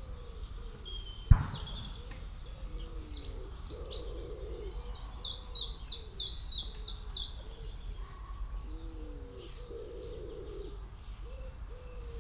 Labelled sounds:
Common Chiffchaff (Phylloscopus collybita)
- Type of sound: song